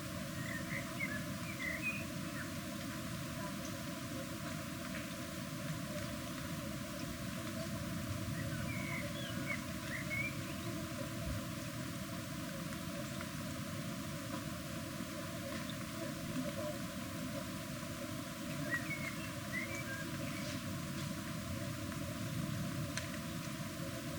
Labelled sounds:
Common Blackbird (Turdus merula)